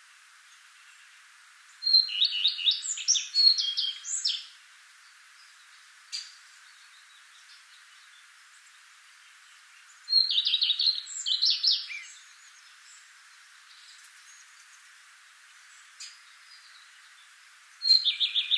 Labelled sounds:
Common Redstart (Phoenicurus phoenicurus)
- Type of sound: Song